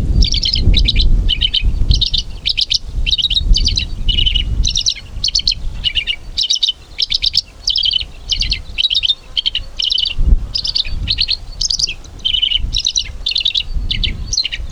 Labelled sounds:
Melodious Lark (Mirafra cheniana)